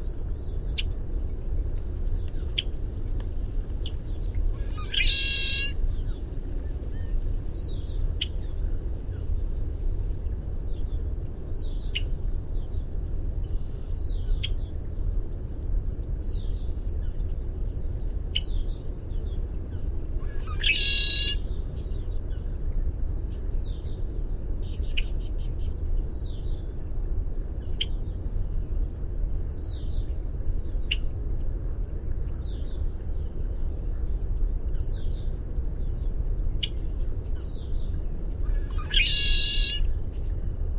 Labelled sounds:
Red-winged Blackbird (Agelaius phoeniceus)